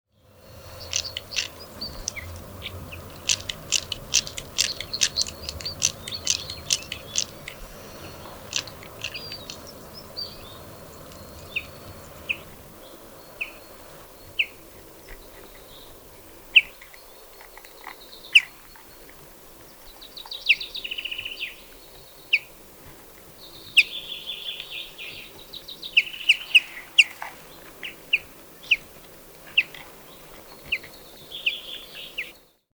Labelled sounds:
Parrot Crossbill (Loxia pytyopsittacus)
- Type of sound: call
- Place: Stange, Hedmark, Norway
- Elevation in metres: 150
- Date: 2019-05-03 12:53